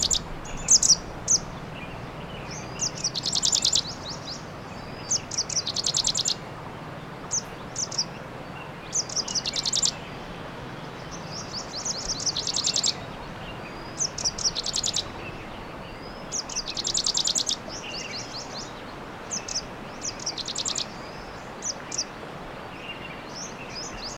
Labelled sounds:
Grey-breasted Prinia (Prinia hodgsonii)
- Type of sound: song
- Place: Kheri Mansingh, Dehradun, Uttarakhand, India
- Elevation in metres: 800
- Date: 2019-04-15 08:00